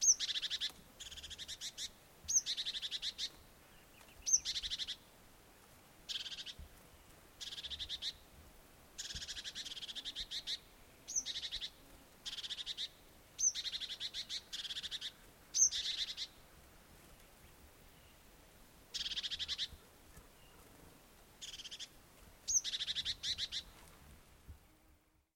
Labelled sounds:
Azure Tit (Cyanistes cyanus)
- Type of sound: call